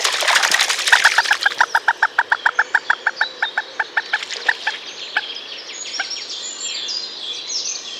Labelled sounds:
Common Moorhen (Gallinula chloropus)
- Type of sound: flight call
- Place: Ville-d'Avray, Hauts-de-Seine, Île-de-France, France
- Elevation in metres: 130
- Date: 2020-04-23 07:00